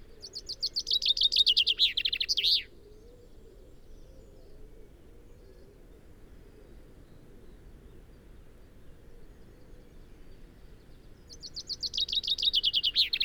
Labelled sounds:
Common Chaffinch (Fringilla coelebs)
- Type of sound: song